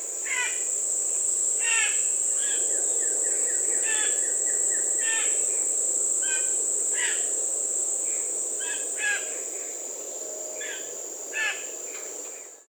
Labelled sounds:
Black-chested Jay (Cyanocorax affinis)
- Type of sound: call